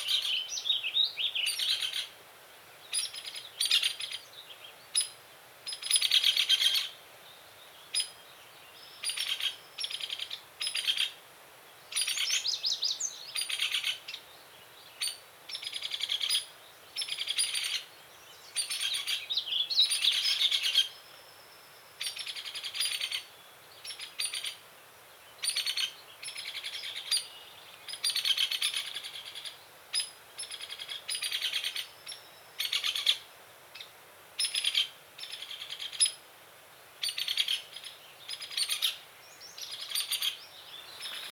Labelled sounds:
Hairy Woodpecker (Leuconotopicus villosus)